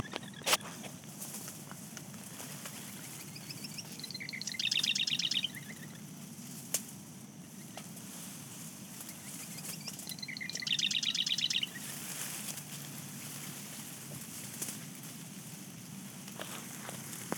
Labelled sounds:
Marsh Wren (Cistothorus palustris)
- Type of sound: song
- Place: Polecat Bay, Mobile, Mobile County, Alabama, United States
- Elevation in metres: 0
- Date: 2015-06-18 08:30
- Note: Breeding individual, recorded near nest with eggs but nest was never observed as being active. Habitat dominated by Spartina cynosuroides (Giant Cordgrass). Site located on the western side of Polecat Bay, Blakeley Island. Recorded using iPhone 5s internal mic and RODE REC app